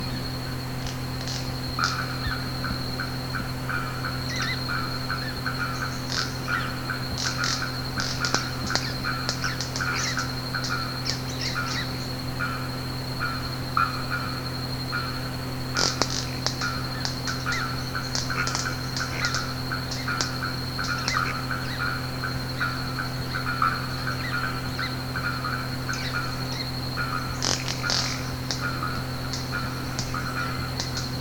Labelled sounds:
White-bearded Manakin (Manacus manacus)
- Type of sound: lekking
- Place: Asa Wright Nature Center, Trinidad & Tobago
- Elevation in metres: 500
- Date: 1989-07-19